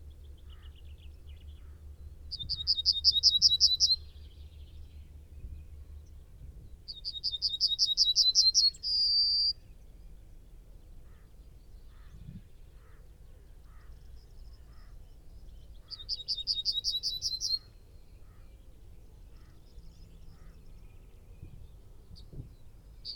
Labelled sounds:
Yellowhammer (Emberiza citrinella)
- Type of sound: song